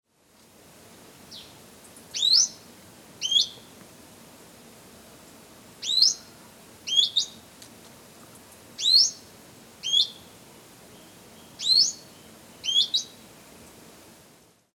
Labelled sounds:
Ochre-cheeked Spinetail (Synallaxis scutata)
- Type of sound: song
- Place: Jujuy: 1 km N PN Calilegua: Bananal, Argentina
- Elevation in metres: 600
- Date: 2000-02-19 16:30
- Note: Tape ref. (B 121-141)